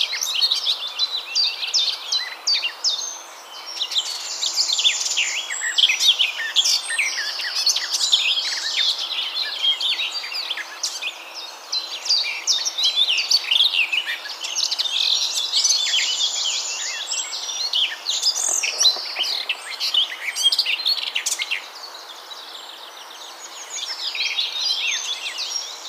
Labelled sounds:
Eurasian Blackcap (Sylvia atricapilla)
- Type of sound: song